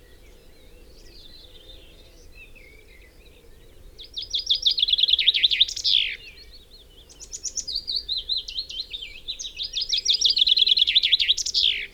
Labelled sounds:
Common Chaffinch (Fringilla coelebs)
- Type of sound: song